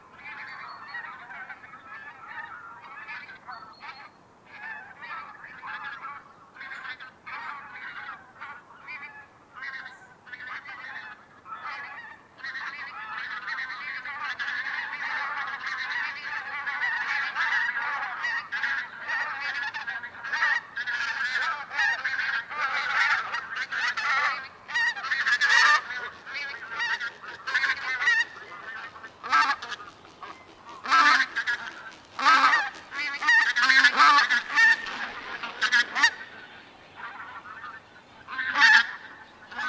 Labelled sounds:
Tundra Bean Goose (Anser serrirostris)
- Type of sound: flight call
- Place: Otmuchow, Silesia, Poland
- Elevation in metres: 200
- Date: 2019-10-25 17:00
- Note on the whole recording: flock just after starting from lake